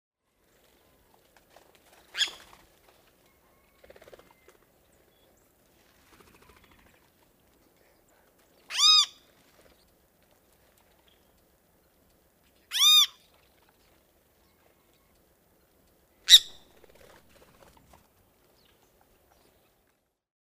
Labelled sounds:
Great Kiskadee (Pitangus sulphuratus)
- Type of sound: call, flight call
- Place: Salineno, Starr Co., TX, United States
- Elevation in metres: 60
- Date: 2016-12-22 15:25
- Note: first and last call were in flight as it grabbed food off of the bird feeder